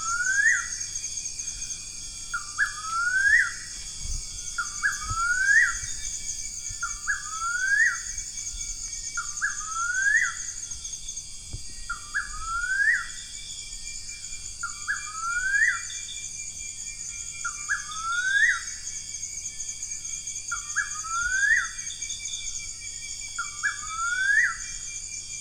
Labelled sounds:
Silky-tailed Nightjar (Antrostomus sericocaudatus)
- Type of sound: song